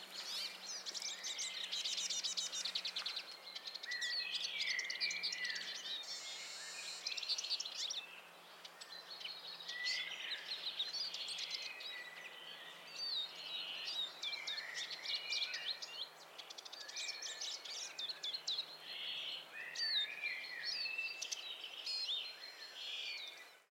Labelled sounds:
Eurasian Siskin (Spinus spinus)